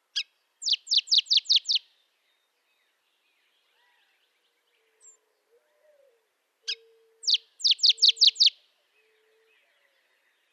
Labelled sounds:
Canyon Towhee (Melozone fusca)